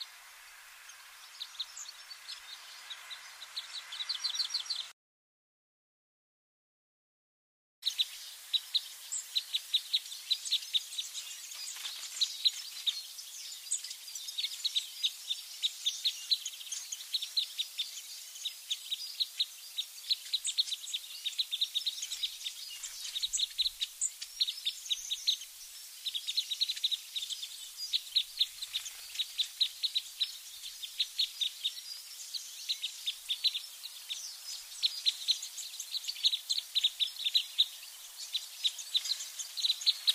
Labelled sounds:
Red Crossbill (Loxia curvirostra)